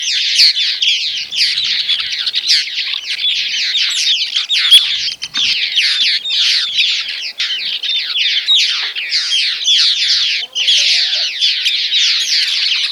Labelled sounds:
South African Cliff Swallow (Petrochelidon spilodera)
- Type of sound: flight call
- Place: Klerksdorp, Southern DC, North West, South Africa
- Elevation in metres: 1400
- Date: 2018-12-27 06:00
- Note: River was bone dry but the birds were very active